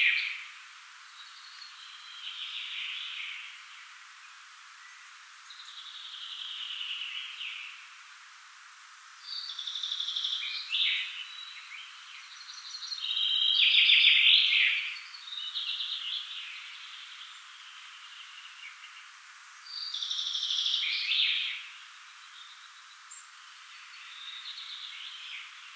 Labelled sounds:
Common Chaffinch (Fringilla coelebs)
- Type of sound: song